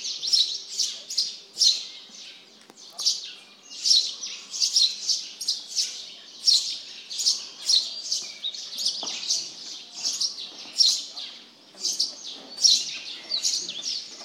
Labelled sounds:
Eurasian Tree Sparrow (Passer montanus)
- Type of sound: call